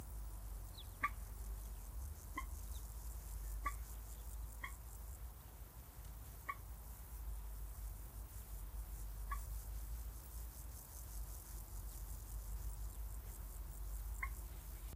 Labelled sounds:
Common Moorhen (Gallinula chloropus)
- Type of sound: call
- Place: Dahme-Spreewald (near Heidesee), Brandenburg, Germany
- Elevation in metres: 40
- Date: 2020-07-25 09:51